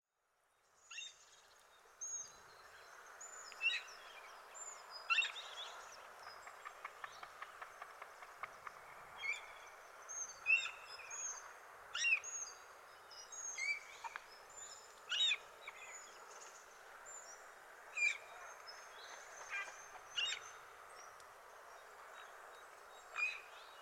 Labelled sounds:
Western Marsh Harrier (Circus aeruginosus)
- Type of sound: call, flight call
- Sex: female, male
- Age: adult
- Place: Vega de Toledo (near Polán), Toledo, Castilla-La Mancha, Spain
- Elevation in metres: 420
- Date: 2021-02-02 13:00
- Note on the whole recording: Couple flying, wedding and acrobatic flights. Background: flapping of Phalacrocorax carbo, Ardea cinerea, Tringa ochropus, Fulica atra